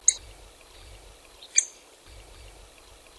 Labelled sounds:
Little Bunting (Emberiza pusilla)
- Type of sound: call
- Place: Kuusamo, Koillismaa, Northern Ostrobothnia, Finland
- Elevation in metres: 260
- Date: 2008-06-03 07:00